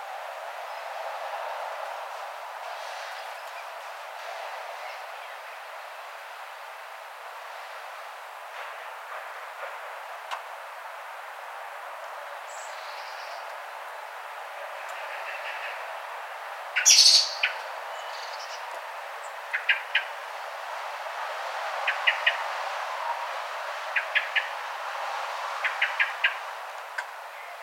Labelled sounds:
Common Blackbird (Turdus merula)
- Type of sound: call